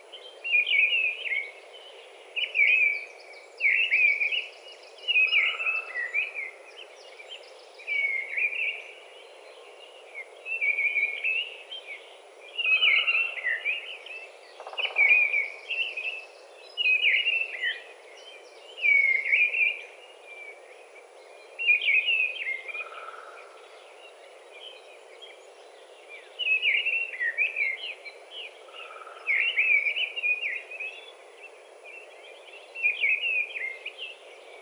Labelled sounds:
Mistle Thrush (Turdus viscivorus)
- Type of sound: song